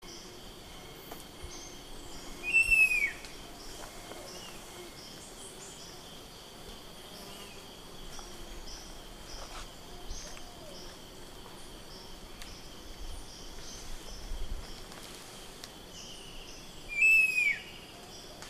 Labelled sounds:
Scaled Fruiteater (Ampelioides tschudii)
- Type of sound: song
- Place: Montezuma Peak Road, Pueblo Rico, Risaralda, W Andes - Tatama National Park, Colombia
- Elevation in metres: 1600
- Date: 2015-01-28 08:00